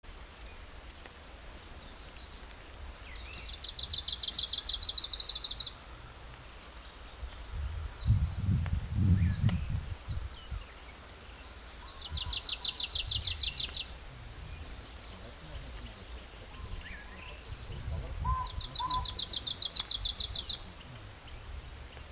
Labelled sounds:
Arctic Warbler (Phylloscopus borealis)
- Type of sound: song
- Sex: male
- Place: Khasanskiy rayon, Primorskiy kray, Russian Federation
- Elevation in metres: 130
- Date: 2015-05-15 08:00